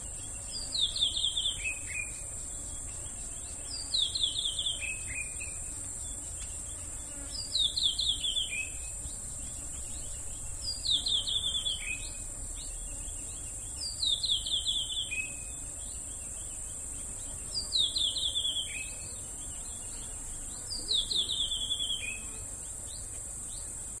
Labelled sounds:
White-browed Scrub Robin (Cercotrichas leucophrys)
- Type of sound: song